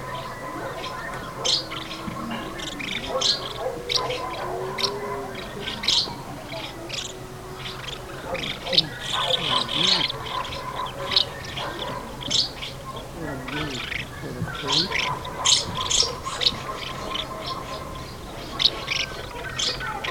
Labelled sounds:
Common House Martin (Delichon urbicum)